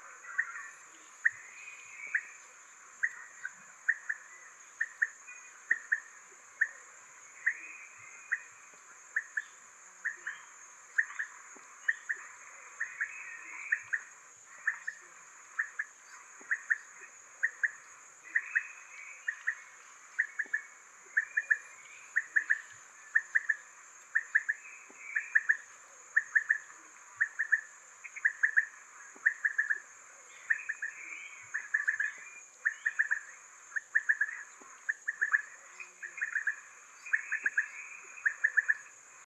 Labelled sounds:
Speckled Tinkerbird (Pogoniulus scolopaceus)
- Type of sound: song